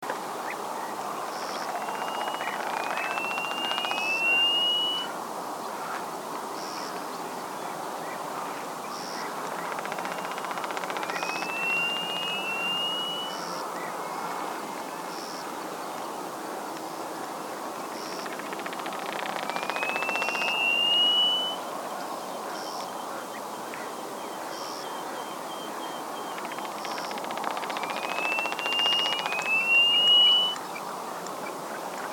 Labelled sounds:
Eastern Clapper Lark (Mirafra fasciolata)
- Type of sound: song
- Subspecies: fasciolata
- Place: Benfontijn Gamereserve, Lejweleputswa, Free State, South Africa
- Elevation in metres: 1200
- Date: 2013-01-07